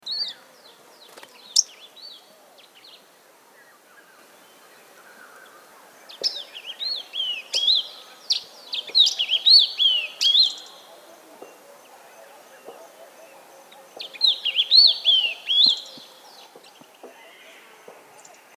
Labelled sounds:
Red-capped Crombec (Sylvietta ruficapilla)
- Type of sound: song
- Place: Dzalanyama Forest Reserve, southern access road, Central Region, Malawi
- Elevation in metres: 1200
- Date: 2015-11-26 06:18
- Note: at least two birds in the canopy